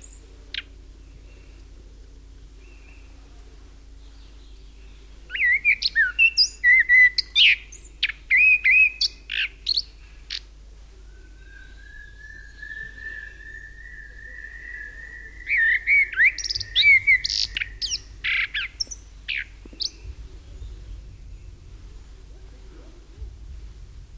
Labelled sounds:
Sichuan Thrush (Zoothera griseiceps)
- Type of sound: song